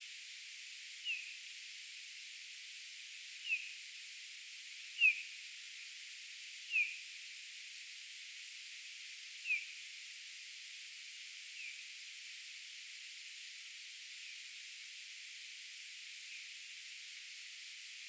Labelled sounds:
Eurasian Bullfinch (Pyrrhula pyrrhula)
- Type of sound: call
- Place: Siebentischwald, Augsburg, Bavarian Swabia, Bavaria, Germany
- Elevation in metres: 500
- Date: 2015-02-20 08:30